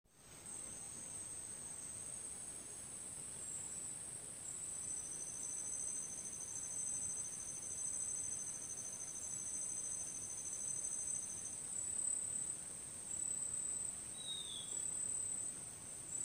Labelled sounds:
Choco Tinamou (Crypturellus kerriae)
- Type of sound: song
- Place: Tundo trail, Bahía Solano, Colombia
- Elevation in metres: 40
- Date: 2017-03-29 10:30